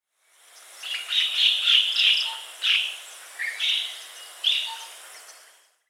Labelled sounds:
Asian Red-eyed Bulbul (Pycnonotus brunneus)
- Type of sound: call
- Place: Lambir Hills National Park, Sarawak, Malaysia
- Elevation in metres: 170
- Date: 2015-07-16 17:30